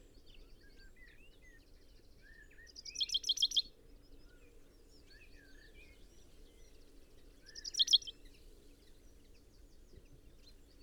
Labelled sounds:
Common Chaffinch (Fringilla coelebs)
- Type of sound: song
- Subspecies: coelebs
- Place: Ryedale District, (near Helperthorpe), North Yorkshire, England, United Kingdom
- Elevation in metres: 90
- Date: 2020-05-12 07:08